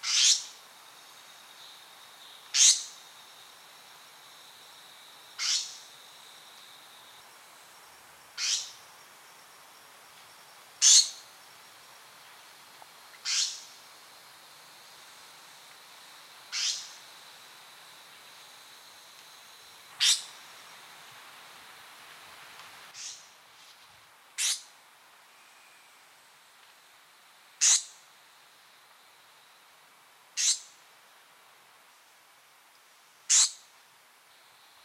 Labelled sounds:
Black-cheeked Gnateater (Conopophaga melanops)
- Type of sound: call